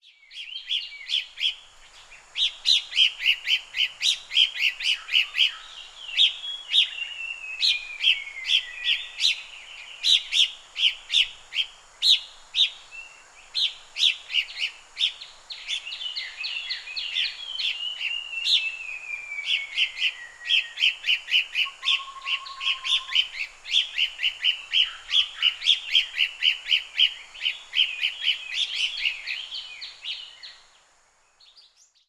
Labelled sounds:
Rufous-crowned Babbler (Malacopteron magnum)
- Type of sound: alarm call
- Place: Danum Valley, Sabah, Borneo, Malaysia
- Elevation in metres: 300